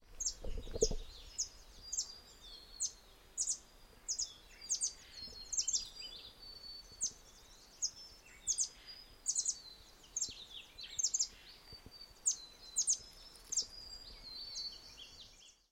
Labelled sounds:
Sichuan Leaf Warbler (Phylloscopus forresti)
- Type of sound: call
- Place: Longcangou, Ya'an, Sichuan, China
- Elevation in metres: 2400
- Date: 2015-05-23 09:30
- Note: Calls. Bird seen very closely. In tree by track. Later singing and still on territory several hours later